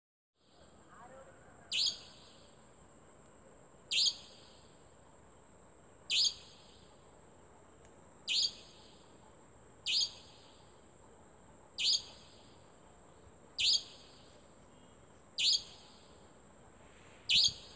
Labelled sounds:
Savanna Nightjar (Caprimulgus affinis)
- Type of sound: call
- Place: Kerala Agricultural University, Thrissur, Kerala, India
- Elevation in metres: 40
- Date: 2018-02-05 18:00